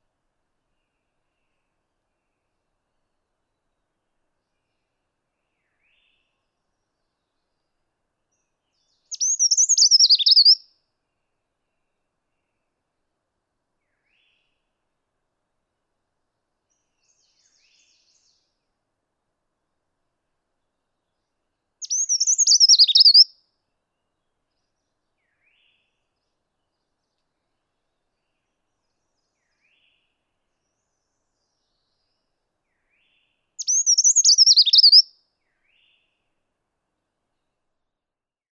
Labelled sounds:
Scaly-breasted Cupwing (Pnoepyga albiventer)
- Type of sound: song